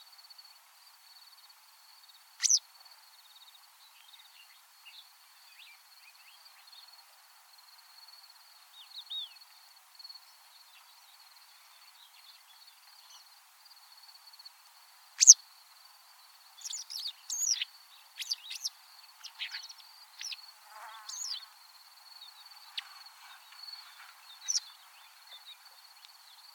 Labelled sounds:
Citrine Wagtail (Motacilla citreola)